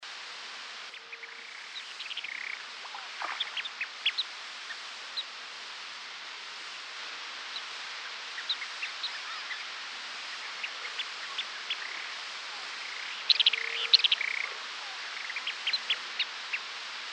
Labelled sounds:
Collared Plover (Charadrius collaris)
- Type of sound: call, song
- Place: Rio Araguaia, Parque Estadual do Cantão, Pium, Tocantins, Brazil
- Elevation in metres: 165
- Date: 1999-08-28 17:50
- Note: DCB 267-14, male singing in display